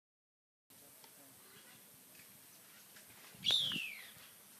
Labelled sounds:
Couch's Kingbird (Tyrannus couchii)
- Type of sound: call
- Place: La posada Potrero Chico, Mexico
- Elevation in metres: 650
- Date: 2017-07-17 13:30